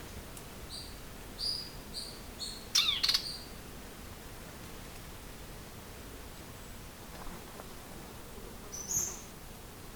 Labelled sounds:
Yellow-olive Flatbill (Tolmomyias sulphurescens)
- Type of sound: song
- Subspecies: mixtus
- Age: adult
- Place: Estreito, Maranhão Fazenda Monte pio, Brazil
- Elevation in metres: 240
- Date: 2023-07-09 11:09
- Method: in the hand